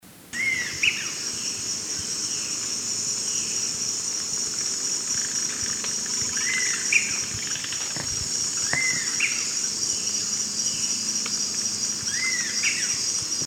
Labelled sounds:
White-rumped Sirystes (Sirystes albocinereus)
- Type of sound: call
- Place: Sucumbíos: 'La Selva Jungle Lodge', n bank Río Napo, Ecuador
- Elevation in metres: 230
- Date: 1992-09-11 10:15